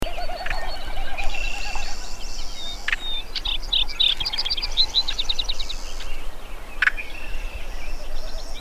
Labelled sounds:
Yellow-headed Blackbird (Xanthocephalus xanthocephalus)
- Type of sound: call
- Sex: male
- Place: 3 km south of Fishing Lake, SK, Canada
- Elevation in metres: 3
- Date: 2013-05-19 08:32